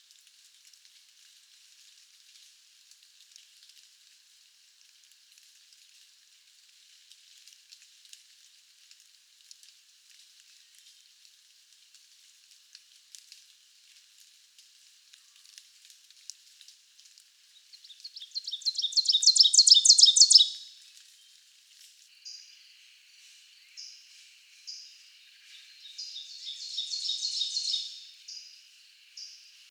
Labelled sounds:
Ovenbird (Seiurus aurocapilla)
- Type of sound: song